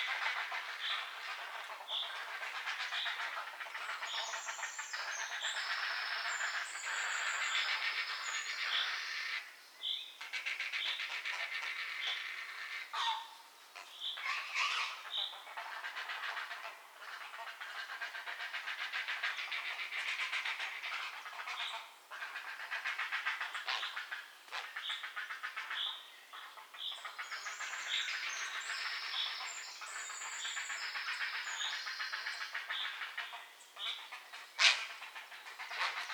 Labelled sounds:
Grey Heron (Ardea cinerea)